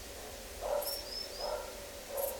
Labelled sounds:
Common Sandpiper (Actitis hypoleucos)
- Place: la Ville Allio Plourhan, Côtes-d'Armor, Bretagne, France
- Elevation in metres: 80
- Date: 2022-08-26 01:30